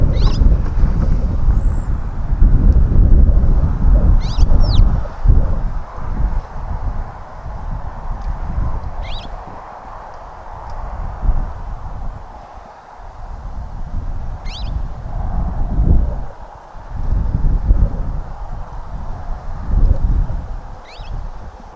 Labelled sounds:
Fiscal Flycatcher (Melaenornis silens)
- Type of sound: call
- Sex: male
- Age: adult
- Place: Hertzberg, near Tierpoort, Bloemfontein, Free State, South Africa
- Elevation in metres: 1400
- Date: 2022-08-08 10:00